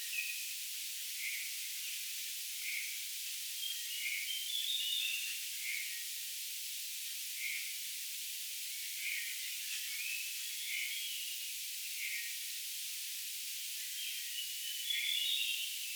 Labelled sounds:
Sharpe's Akalat (Sheppardia sharpei)
- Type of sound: song